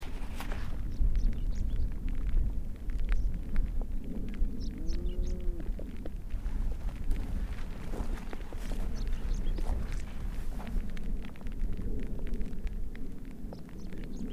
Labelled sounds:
Hellmayr's Pipit (Anthus hellmayri)
- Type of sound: song
- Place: Abra Pampa, Cochinoca, Jujuy Province, Argentina
- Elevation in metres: 3500
- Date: 2013-01-20 12:00